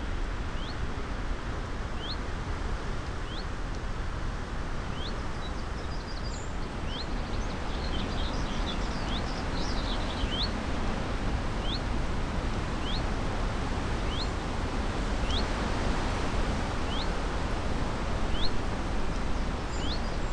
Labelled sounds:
Common Chiffchaff (Phylloscopus collybita)